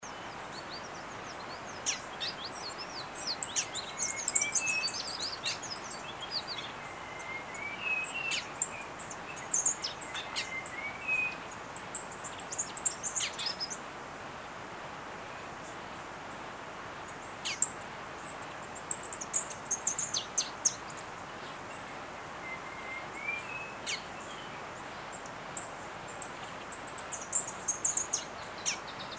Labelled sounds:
White-browed Hemispingus (Kleinothraupis auricularis)
- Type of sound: call
- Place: Zamora-Chinchipe: camp on Ventanilla-Christopher Parson trail, Reserva Tapichalaca, Ecuador
- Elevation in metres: 2450
- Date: 2005-09-04 06:40
- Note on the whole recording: Group. Chusquea bamboo in upper montane forest